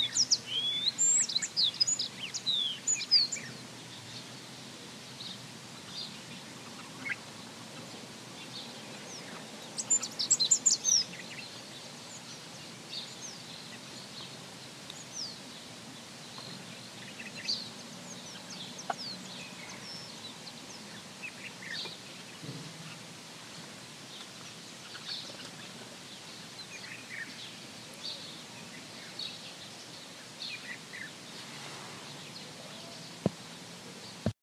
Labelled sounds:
Arabian Serin (Crithagra rothschildi)
- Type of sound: song